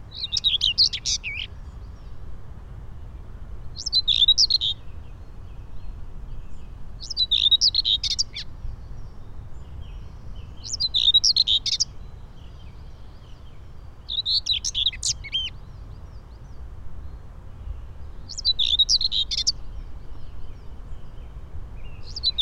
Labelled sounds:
Common Whitethroat (Curruca communis)